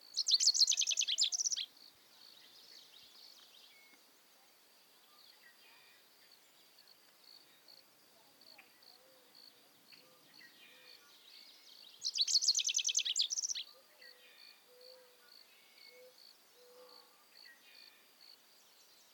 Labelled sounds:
Rufous-crowned Sparrow (Aimophila ruficeps)
- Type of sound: song